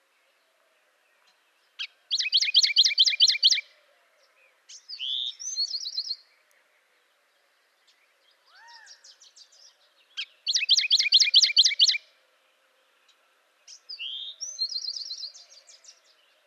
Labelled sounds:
Canyon Towhee (Melozone fusca)
- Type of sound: song